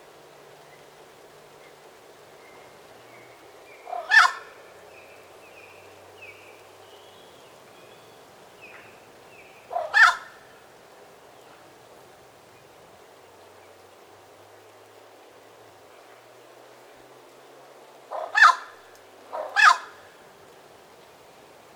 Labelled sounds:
American Crow (Corvus brachyrhynchos)
- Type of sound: call